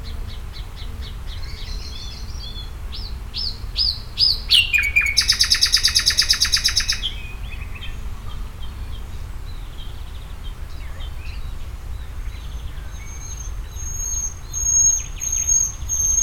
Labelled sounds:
Common Nightingale (Luscinia megarhynchos)
- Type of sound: song